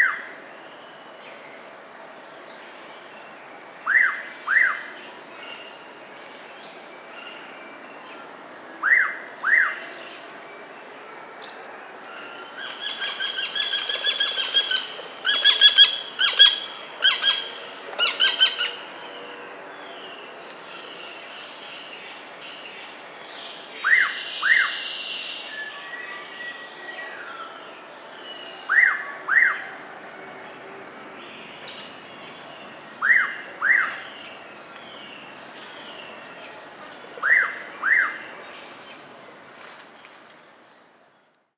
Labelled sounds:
Hooded Pitta (Pitta sordida)
- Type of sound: song